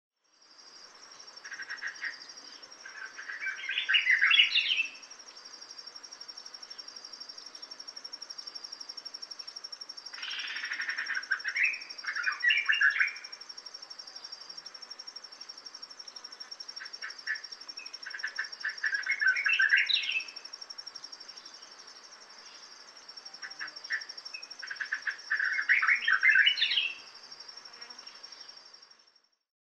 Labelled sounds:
Little Greenbul (Eurillas virens)
- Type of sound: song
- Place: Kalwelwa area, Mwinilunga, North-Western province, Zambia
- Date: 2019-09-20 17:30